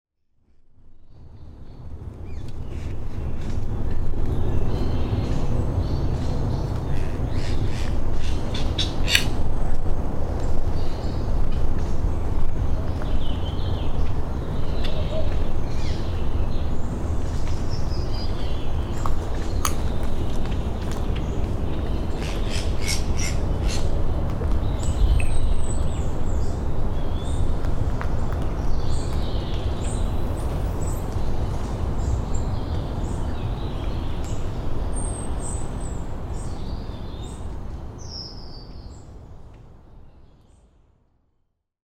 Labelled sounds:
Red-throated Ant Tanager (Habia fuscicauda)
- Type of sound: call
- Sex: female, male
- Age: adult
- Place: Metropolitan Park, Panama city, Panama
- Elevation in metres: 100
- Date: 2016-10-28 07:43